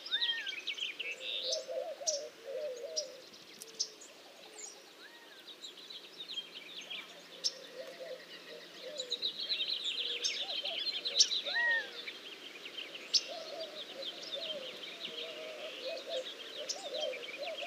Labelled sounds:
White-winged Dove (Zenaida asiatica)
- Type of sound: song